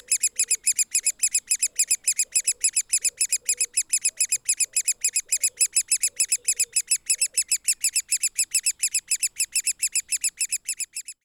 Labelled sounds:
Great Spotted Woodpecker (Dendrocopos major)